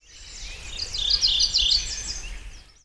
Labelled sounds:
Mourning Warbler (Geothlypis philadelphia)
- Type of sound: song
- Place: Au Sable SF - Big Creek Rd, Michigan, United States
- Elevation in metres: 180
- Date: 2018-05-13 09:11